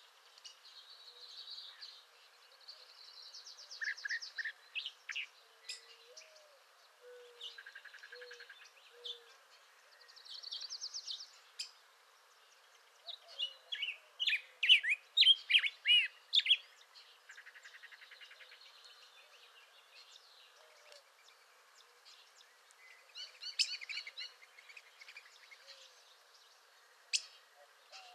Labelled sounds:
Black-headed Grosbeak (Pheucticus melanocephalus)
- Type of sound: song